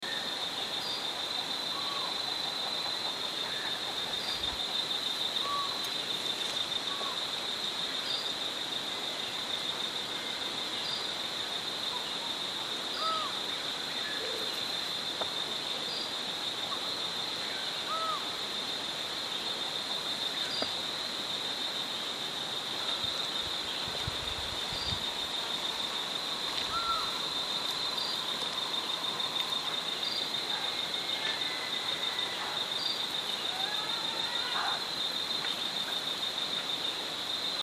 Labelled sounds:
Collared Forest Falcon (Micrastur semitorquatus)
- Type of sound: song
- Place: Viçosa, Minas Gerais, Brazil
- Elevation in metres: 800
- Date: 2013-08-06 05:30